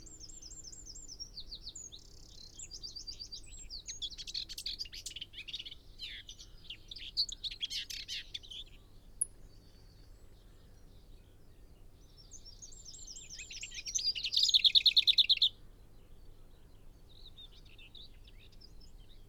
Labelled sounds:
Lesser Whitethroat (Curruca curruca)